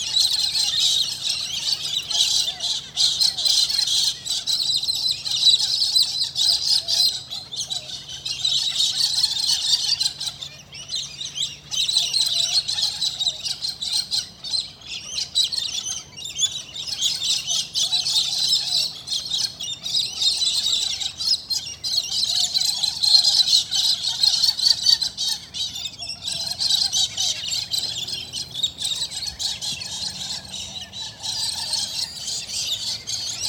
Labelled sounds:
Galah (Eolophus roseicapilla)
- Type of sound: call